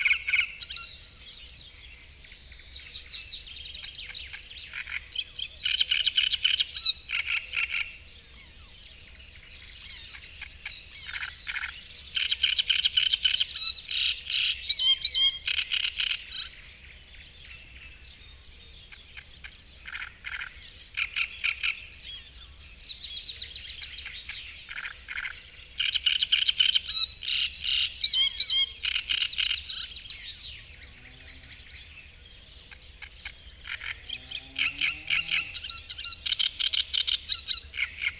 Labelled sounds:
Marsh Frog (Pelophylax ridibundus)
- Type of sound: advertisement call